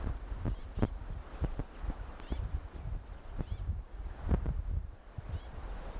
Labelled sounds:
Brambling (Fringilla montifringilla)
- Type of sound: flight call
- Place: Arrondissement de Lannion (near Pleubian), Côtes-d'Armor, Brittany, France
- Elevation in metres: 03
- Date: 2021-10-27 11:00